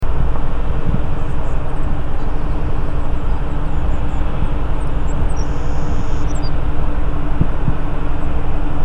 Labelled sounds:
Savannah Sparrow (Passerculus sandwichensis)
- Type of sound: begging call, call
- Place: Wood Buffalo (near Fort McMurray), Division No. 16, Alberta, Canada
- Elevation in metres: 260
- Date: 2013-06-03 06:00